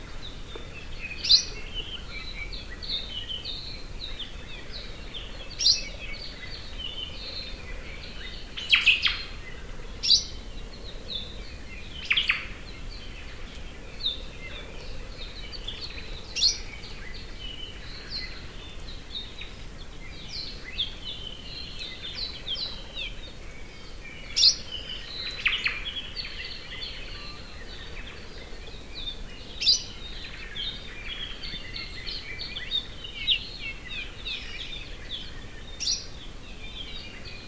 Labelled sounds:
Hawaii Creeper (Loxops mana)
- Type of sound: call
- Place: Kulani, Mauna Loa Boy's School Unit, Hawaii County, Hawaii, United States
- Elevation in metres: 1800
- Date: 2013-02-03 18:07